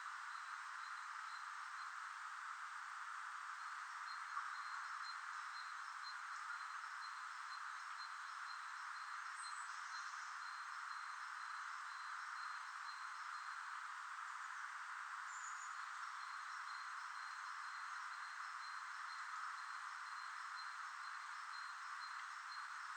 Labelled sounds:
Great Tit (Parus major)
- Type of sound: call